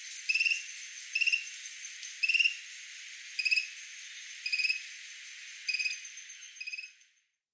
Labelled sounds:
Eared Pygmy Tyrant (Myiornis auricularis)
- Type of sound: call
- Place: Green Trail, Reserva Ecológica de Guapiaçu, RJ, Brazil
- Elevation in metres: 170
- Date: 2015-09-20 09:00